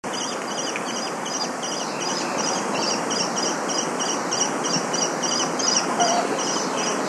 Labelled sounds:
American Kestrel (Falco sparverius)
- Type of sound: young calling from the nest
- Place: Cochabamba: Sivingani, Ayopaya range, Bolivia
- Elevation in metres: 2900
- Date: 1997-10-20 9:40
- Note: Ref: NK CLXVB 658-665